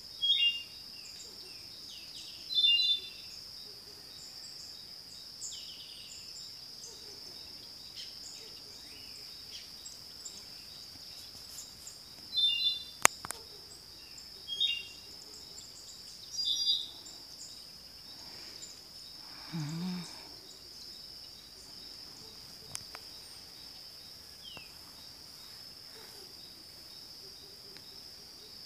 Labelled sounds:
Andean Solitaire (Myadestes ralloides)
- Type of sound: song